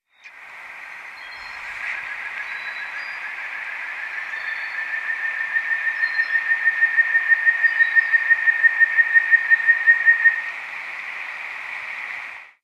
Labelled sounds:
Barred Antthrush (Chamaeza mollissima)